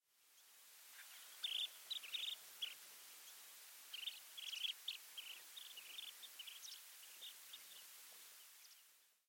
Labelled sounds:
Curlew Sandpiper (Calidris ferruginea)
- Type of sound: call, flight call
- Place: Nanpu sea wall, Tangshan, Hebei, China
- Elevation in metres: 0
- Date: 2013-05-06 11:00
- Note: 3 birds moving from mudflats to roost